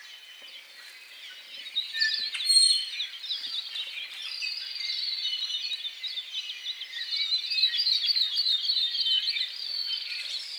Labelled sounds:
Hawaii Akepa (Loxops coccineus)